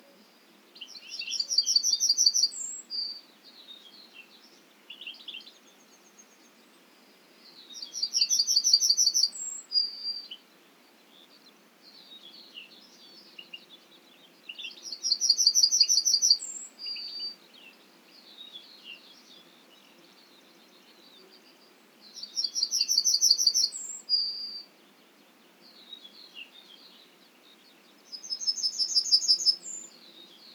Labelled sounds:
Yellowhammer (Emberiza citrinella)
- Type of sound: song
- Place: Berlin, Berlin, Germany
- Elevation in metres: 60
- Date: 2017-06-19 09:30